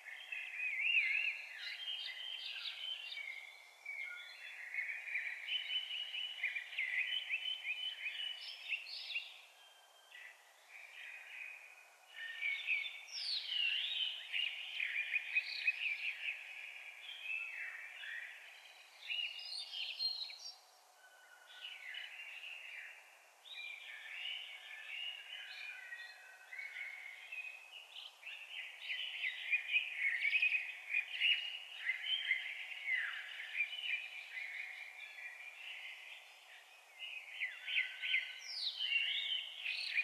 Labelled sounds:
Chinese Blackbird (Turdus mandarinus)